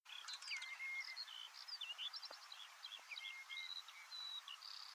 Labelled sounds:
Common Redshank (Tringa totanus)
- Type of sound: alarm call, flight call
- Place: Oprisavci, Općina Oprisavci, Brodsko-posavska županija, Croatia
- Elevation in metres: 80
- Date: 2021-04-17 10:00